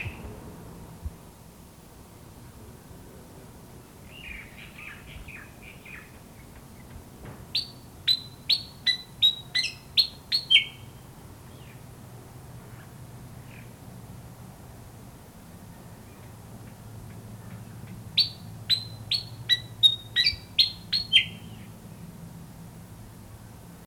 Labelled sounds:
Willie Wagtail (Rhipidura leucophrys)
- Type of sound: song